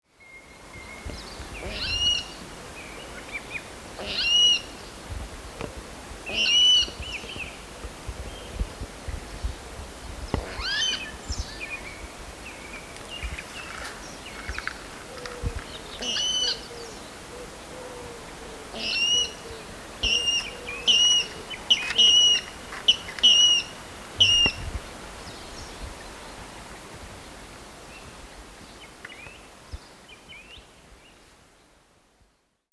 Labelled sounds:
Water Rail (Rallus aquaticus)
- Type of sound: song
- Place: Vårnäs, Kirkkonummi, Uusimaa, Finland
- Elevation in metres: 0
- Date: 2016-04-11 19:28